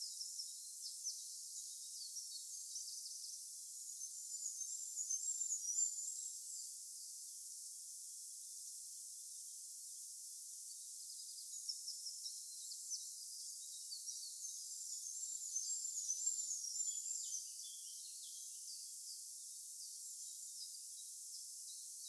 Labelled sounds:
Goldcrest (Regulus regulus)
- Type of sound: song